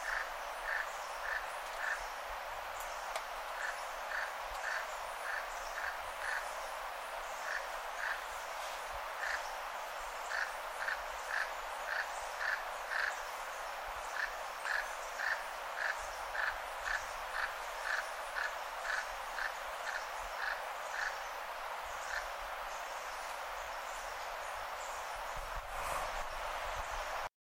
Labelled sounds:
Yellow-browed Toucanet (Aulacorhynchus huallagae)
- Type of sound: call